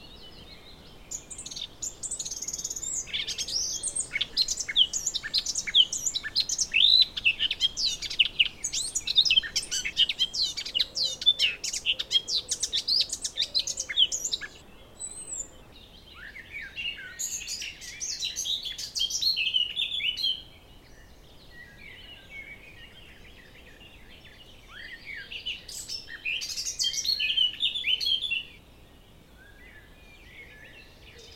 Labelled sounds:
Eurasian Blackcap (Sylvia atricapilla)